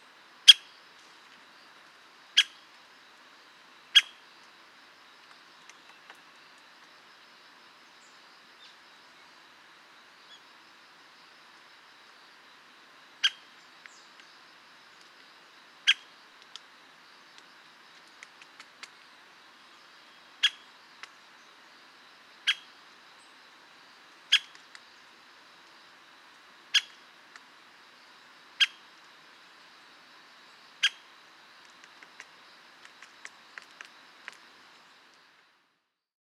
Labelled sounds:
White-backed Woodpecker (Dendrocopos leucotos)
- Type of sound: call